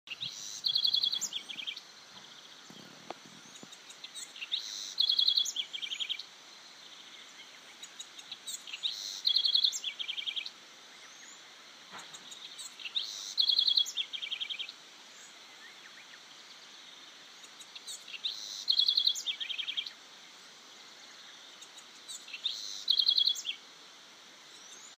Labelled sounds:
House Wren (Troglodytes aedon)
- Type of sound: song
- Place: Refugio Los Volcanes, Santa Cruz, Bolivia
- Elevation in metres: 1100
- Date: 2015-11-18 06:00
- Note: Same bird as XC296777